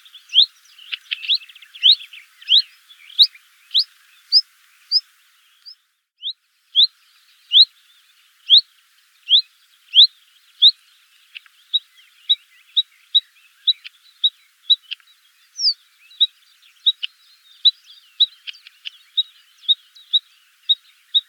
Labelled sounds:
Bluethroat (Luscinia svecica)
- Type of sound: alarm call